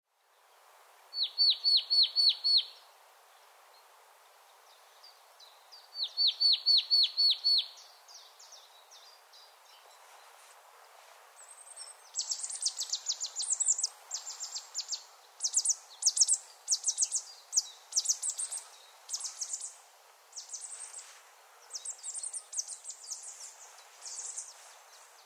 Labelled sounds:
Marsh Tit (Poecile palustris)
- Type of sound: call, song
- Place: Het Lint Z, Meijendel, Wassenaar, ZH, Netherlands
- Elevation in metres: 10
- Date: 2012-03-29 09:25
- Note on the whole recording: Two songtypes and antagonistic calls. Interpretation in the field: the first singer is trespassing and is chased by the owner, accompanied by his wife. Then folows a song duel and the intruder moves away. [52.123, 4.334]